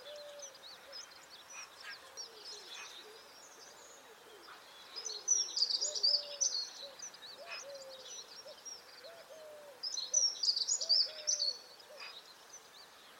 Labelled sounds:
Dunnock (Prunella modularis)
- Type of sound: song